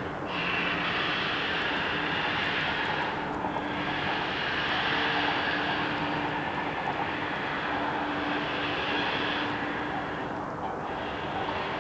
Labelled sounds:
Grey Heron (Ardea cinerea)